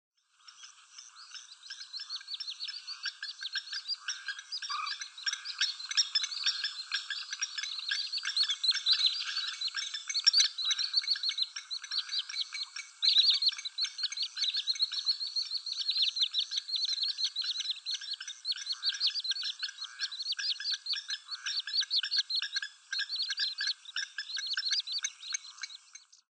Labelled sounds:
Wood Sandpiper (Tringa glareola)